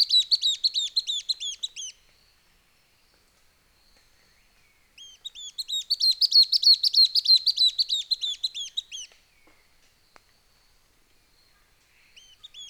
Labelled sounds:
Spot-backed Antbird (Hylophylax naevius)
- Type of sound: song